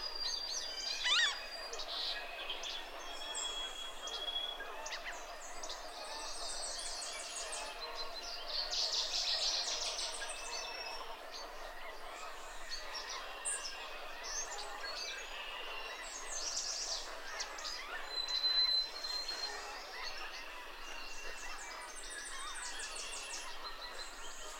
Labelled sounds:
Harris's Sparrow (Zonotrichia querula)